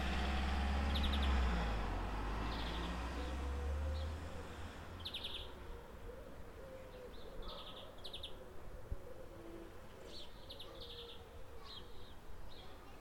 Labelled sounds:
European Greenfinch (Chloris chloris)
- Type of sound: call